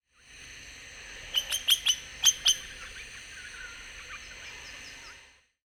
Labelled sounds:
Pale-headed Rosella (Platycercus adscitus)
- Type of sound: call
- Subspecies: adscitus
- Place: Wetherby Rd, Mareeba Shire, Queensland, Australia
- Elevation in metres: 400
- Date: 2020-01-15 10:00